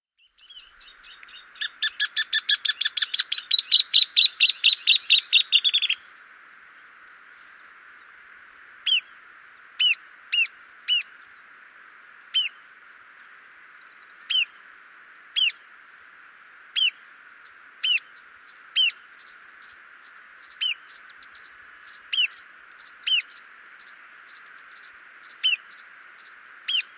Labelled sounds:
Creamy-crested Spinetail (Cranioleuca albicapilla)
- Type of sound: song
- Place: Apaya-Andamarca road, Junín, Peru
- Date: 2008-08-05 16:30
- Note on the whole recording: ID certainty 100%. (Archiv. tape 537 side A track 159 seq. A)